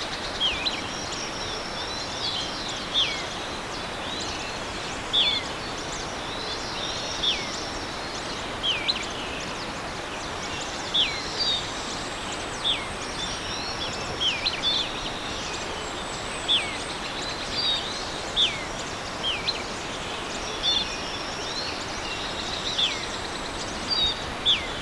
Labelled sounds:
Euler's Flycatcher (Lathrotriccus euleri)
- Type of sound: dawnsong